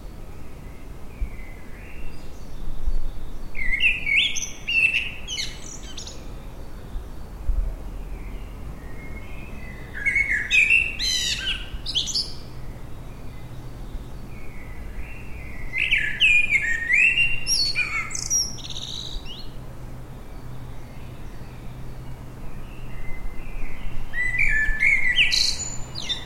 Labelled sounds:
Common Blackbird (Turdus merula)
- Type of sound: song